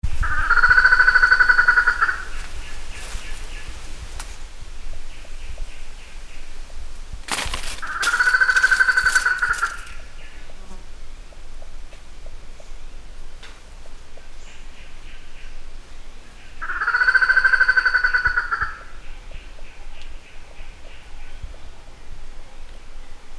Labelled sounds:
Germain's Peacock-Pheasant (Polyplectron germaini)
- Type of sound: call
- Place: Seima Biodiversity Conservation Area - ONP Trail, Cambodia
- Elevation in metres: 140
- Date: 2012-03-19 09:30